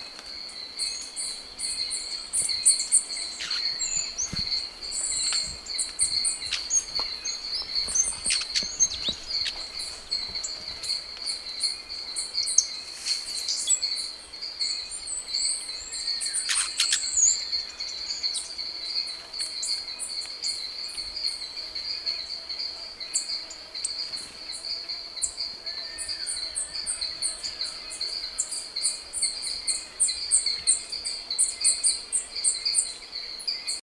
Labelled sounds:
Wedge-tailed Jery (Hartertula flavoviridis)
- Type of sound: call